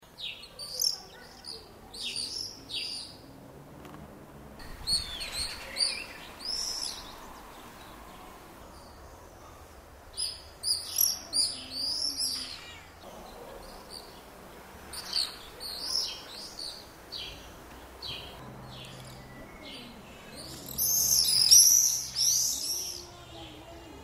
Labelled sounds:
Common Swift (Apus apus)
- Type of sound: flight call
- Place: Bocchigliero, Province of Cosenza, Calabria, Italy
- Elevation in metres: 900
- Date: 2013-07-03 20:03
- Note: Flight calls from a small flock near colony